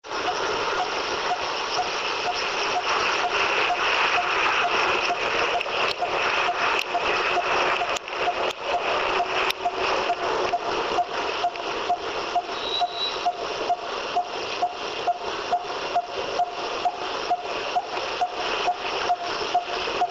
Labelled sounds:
Coppersmith Barbet (Psilopogon haemacephalus)
- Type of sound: song
- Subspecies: indicus
- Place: Wat Arun, Bangkok, Thailand
- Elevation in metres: 2
- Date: 2006-10-20
- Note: Traffic noise in the background, made with a tape recorder